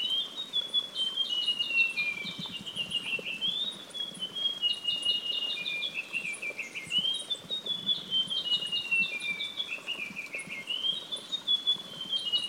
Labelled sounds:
Russet-crowned Warbler (Myiothlypis coronata)
- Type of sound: song